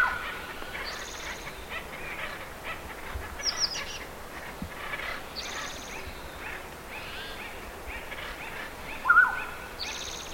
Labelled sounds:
Mountain Quail (Oreortyx pictus)
- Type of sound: call